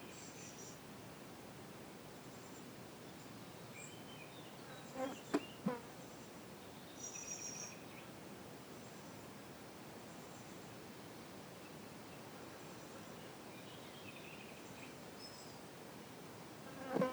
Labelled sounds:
Great Tit (Parus major)
- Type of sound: begging call